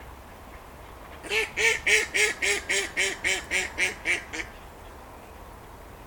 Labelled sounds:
Mallard (Anas platyrhynchos)
- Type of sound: call
- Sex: female
- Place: Bernissart, Hainaut, Wallonie, Belgium
- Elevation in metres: 20
- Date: 2021-01-27 16:45
- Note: Recorded with Audiomoth. Not edited